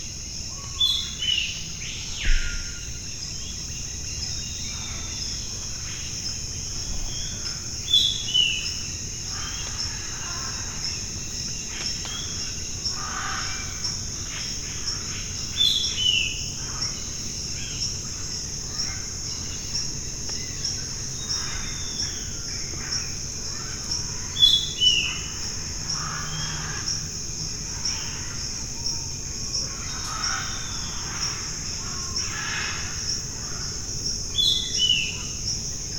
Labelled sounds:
Ringed Antpipit (Corythopis torquatus)
- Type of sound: song
- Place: Peru
- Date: 2007-10-28